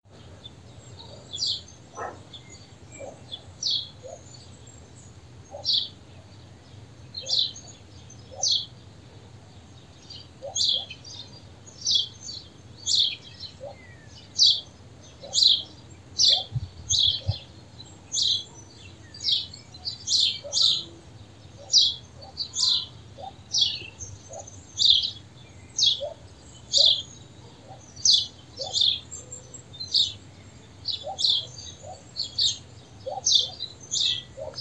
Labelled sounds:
House Sparrow (Passer domesticus)
- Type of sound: call
- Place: Cuenca Alta del Manzanares (near Soto del Real), Madrid, Comunidad de Madrid, Spain
- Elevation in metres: 950
- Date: 2020-04-09 12:35